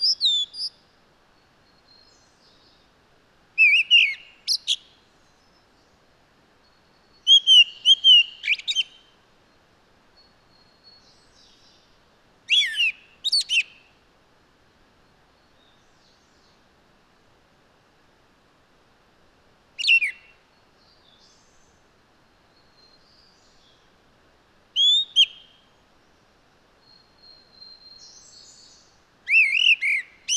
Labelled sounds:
Grey-winged Blackbird (Turdus boulboul)
- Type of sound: song